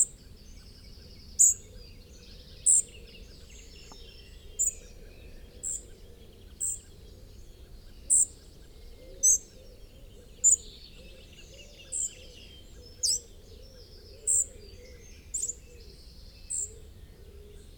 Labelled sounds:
Spotted Flycatcher (Muscicapa striata)